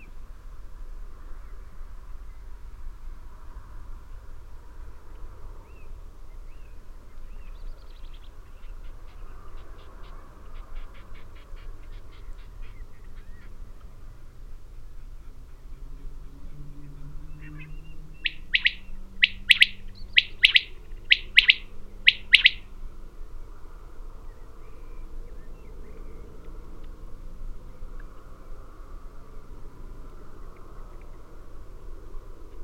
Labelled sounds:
Common Quail (Coturnix coturnix)
- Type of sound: call